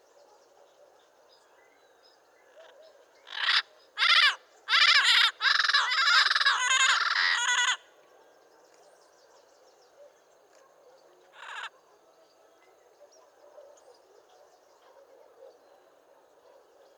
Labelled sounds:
Yellow-headed Amazon (Amazona oratrix)
- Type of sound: call